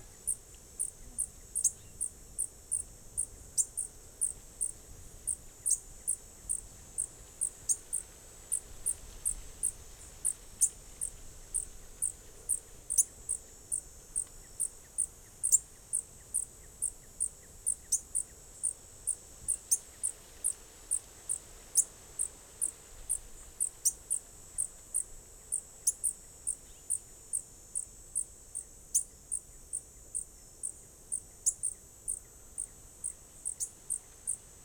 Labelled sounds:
Blue-chinned Sapphire (Chlorestes notata)
- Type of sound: song
- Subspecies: notata
- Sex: male
- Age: adult
- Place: Porto Seguro, Bahia, Brazil
- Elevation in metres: 30
- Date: 2023-05-19 10:45